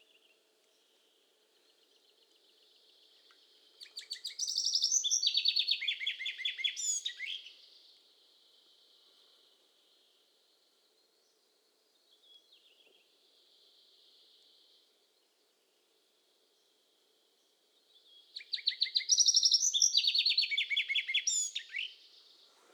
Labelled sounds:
Taiga Flycatcher (Ficedula albicilla)